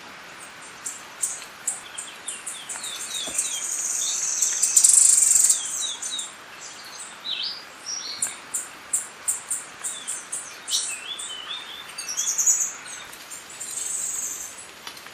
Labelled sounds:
Hooded Tanager (Nemosia pileata)
- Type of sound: song
- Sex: male
- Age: adult
- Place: Aparecida de Goiânia, Goiás - Serra das areias, Brazil
- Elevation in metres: 1000
- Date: 2020-12-23 9:59